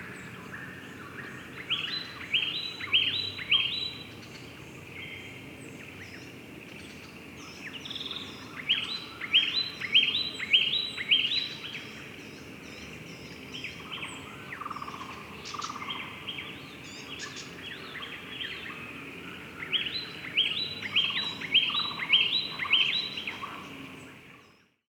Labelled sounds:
Satin Flycatcher (Myiagra cyanoleuca)
- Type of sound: song